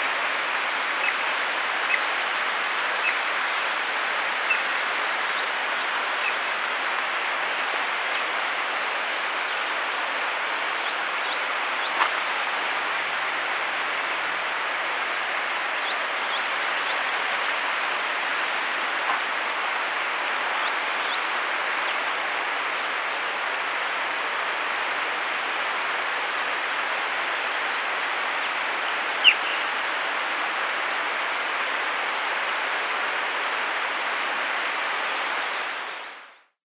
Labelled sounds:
Fulvous-headed Brushfinch (Atlapetes fulviceps)
- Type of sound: call